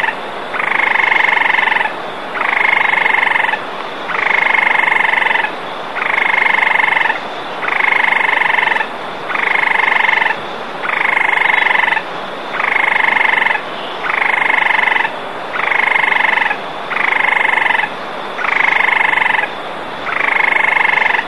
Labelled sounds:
Stiles's Tapaculo (Scytalopus stilesi)
- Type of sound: song